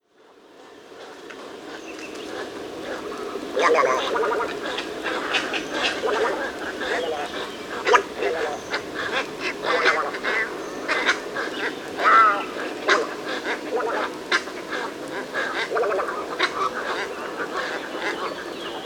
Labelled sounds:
Little Egret (Egretta garzetta)
- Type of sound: call, from a colony with Night Heron and Cattle Egret
- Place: Palude di Pellegrina, Verona, Veneto, Italy
- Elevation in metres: 20
- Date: 2013-05-05 06:00